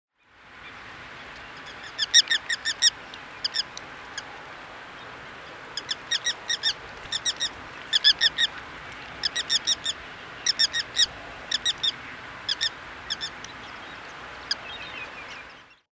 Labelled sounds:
Forster's Tern (Sterna forsteri)
- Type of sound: flight call
- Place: Tijuana Slough NWR, trail from south end of 5th street, Imperial Beach, California, United States
- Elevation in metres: 0
- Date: 2020-04-09 08:27
- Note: two birds in flight